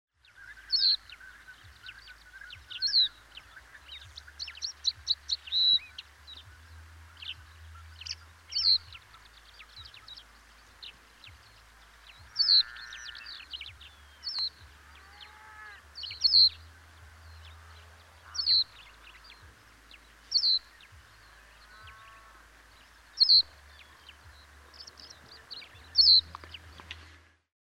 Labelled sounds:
Red-capped Lark (Calandrella cinerea)
- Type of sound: call
- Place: Ceres area, Western Cape, South Africa
- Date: 2017-09-17 16:00